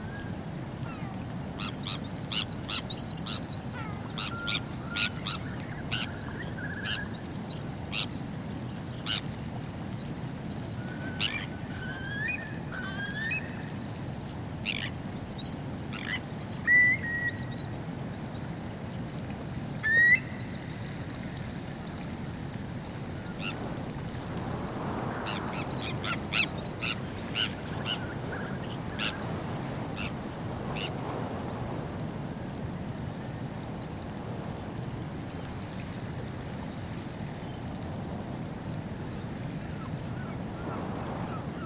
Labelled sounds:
Sandwich Tern (Thalasseus sandvicensis)
- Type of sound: nocturnal flight call